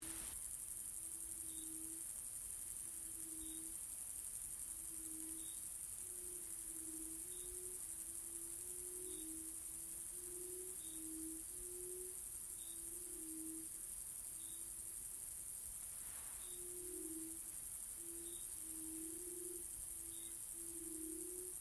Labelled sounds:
Common Buttonquail (Turnix sylvaticus)
- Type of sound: call
- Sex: female
- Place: Omaruru, Erongo Region, Namibia
- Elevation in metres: 1400
- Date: 2017-04-12 20:00
- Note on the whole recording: not modified, quality smartphone microfone. This recording includes several individuals in closer (50m) and greater distance (estimated 1000m) all around, calling singly and variably in "concert". Daily and mostly heard at dusk and night over weeks between March and May 2017. Habitat: dense grass and tall herb shrub, dense to open bushveld shrub savanna, mountaineous area with rocky hills and slopes. Behavior: very shy and sensitive for disturbance when calling, so no options to get really close recordings. Otherwise as described, only fly up when encountered, several sightings and obeservations where possible, also females with tiny chicks (end of May). Plumage: as described, with distinct reddish throat. Sex: recording is seemingly from female as it's their typical call for males. The calls appeared suddenly in March first time – after good rains and grass growing. The calls were not heard in the previous years (2014-2016, severe drought in rain season 2016/2017). The calling appeared first only at dusk/night times until dawn, later also during the days. Calling period stopped about middle of May and family/female with chicks are seen running on road tracks during daytime, hiding immediately into dense cover when disturbed, about 4 chicks at the time